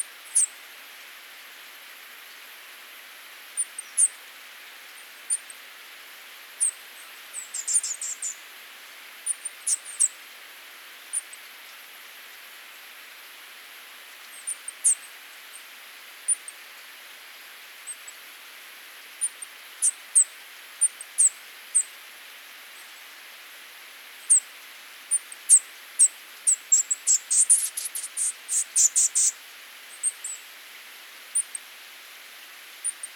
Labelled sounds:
Rifleman (Acanthisitta chloris)
- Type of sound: call